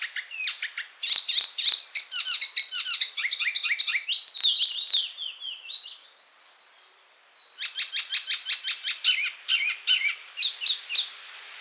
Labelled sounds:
Icterine Warbler (Hippolais icterina)